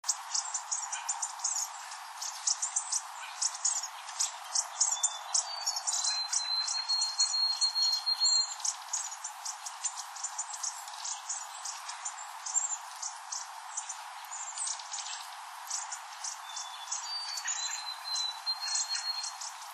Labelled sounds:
American Bushtit (Psaltriparus minimus)
- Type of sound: Call
- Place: Bow Park, Victoria, British Columbia, Canada
- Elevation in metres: 60
- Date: 2010-12-17 11:30